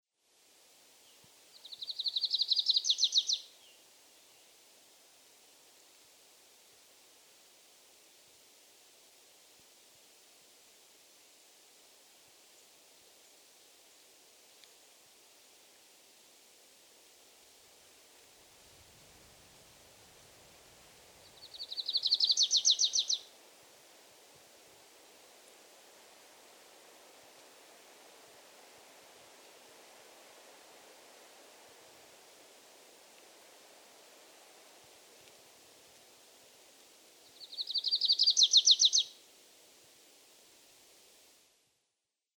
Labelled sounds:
Grace's Warbler (Setophaga graciae)
- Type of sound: song
- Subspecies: graciae
- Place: Mingus Mountain, Yavapai County, Arizona, United States
- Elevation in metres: 2300
- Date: 2011-04-30 13:40